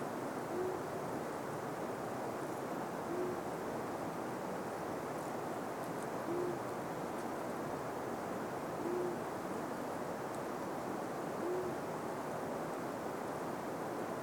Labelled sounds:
Long-eared Owl (Asio otus)
- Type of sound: song